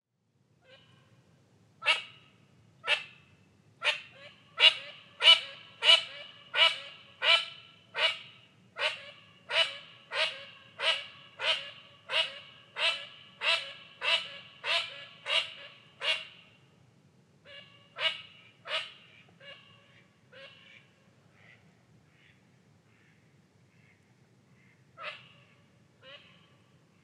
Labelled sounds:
Eurasian Teal (Anas crecca)
- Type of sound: call, wing flutter
- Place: Kråkenvägen, Nordmaling Municipality, Västerbotten County, Sweden
- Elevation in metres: 10
- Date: 2023-05-09 04:00